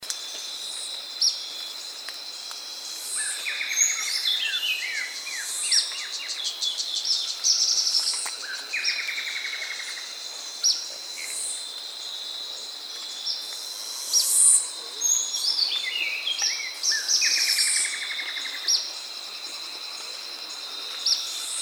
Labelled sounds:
Ornate Flycatcher (Myiotriccus ornatus)
- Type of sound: call, song
- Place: Afluente, San Martin, Peru
- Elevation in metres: 1400
- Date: 2013-06-29 06:00
- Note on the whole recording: Natural dawn song from one of several birds vocalizing just before sunrise. Perched about 4-7m up in midstory of subtropical/upper tropical forest edge by road